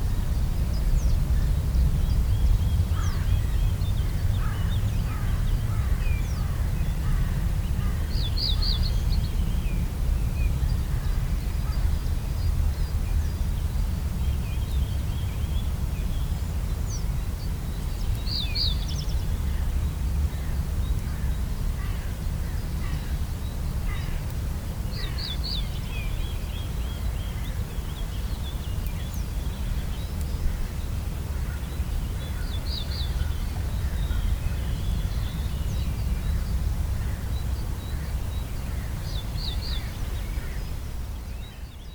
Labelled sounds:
Common Reed Bunting (Emberiza schoeniclus)